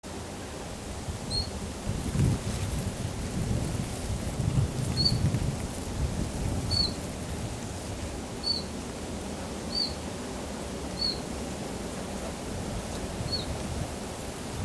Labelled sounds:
Common Chiffchaff (Phylloscopus collybita)
- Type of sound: call
- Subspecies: tristis
- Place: Kharabalinskiy rayon, Astrakhanskaya oblast', Russian Federation
- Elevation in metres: -20
- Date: 2016-10-15 08:00